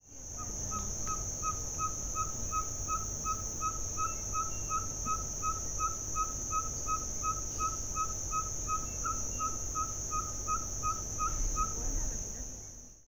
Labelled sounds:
Ferruginous Pygmy Owl (Glaucidium brasilianum)
- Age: adult
- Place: Laguna Blanca, Pilcomayo Department, Formosa Province, Argentina
- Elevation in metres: 80
- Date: 2023-08-22 18:30